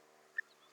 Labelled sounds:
European Bee-eater (Merops apiaster)
- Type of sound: call, flight call
- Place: Leucate, Aude, Languedoc-Roussillon, France
- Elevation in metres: 40
- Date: 2021-05-12 07:00